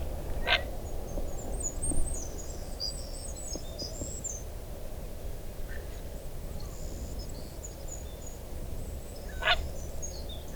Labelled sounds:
Great Blue Heron (Ardea herodias)
- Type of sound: call, flight call
- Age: adult
- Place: Ahome, Sinaloa, Mexico
- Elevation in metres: 20
- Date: 2020-03-16 07:30
- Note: Micrófono parabólico MA1-len 13 en Tascam DR-40x